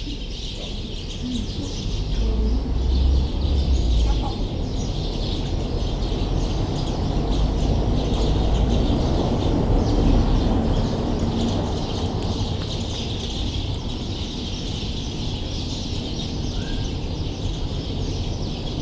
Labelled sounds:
House Sparrow (Passer domesticus)
- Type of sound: song